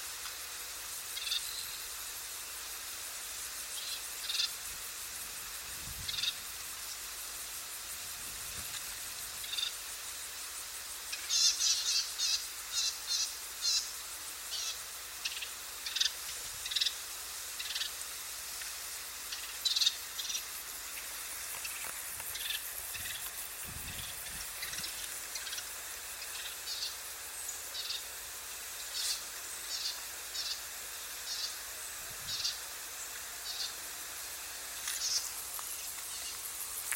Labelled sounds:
Melodious Warbler (Hippolais polyglotta)
- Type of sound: begging call